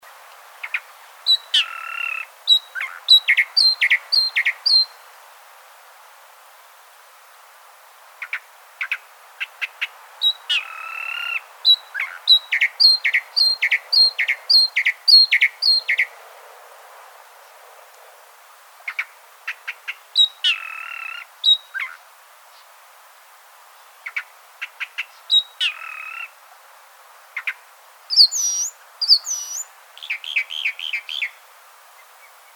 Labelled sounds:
Patagonian Mockingbird (Mimus patagonicus)
- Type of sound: song
- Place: Payogasta, Salta, Argentina
- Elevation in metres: 2440
- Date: 2006-12-12 17:55